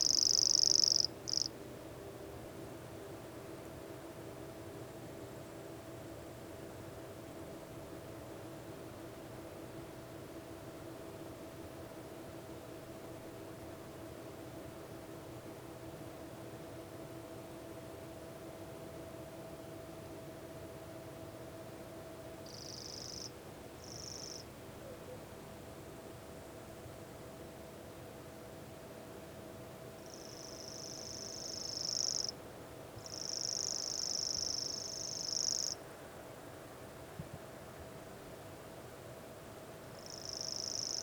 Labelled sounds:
Common Grasshopper Warbler (Locustella naevia)
- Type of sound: song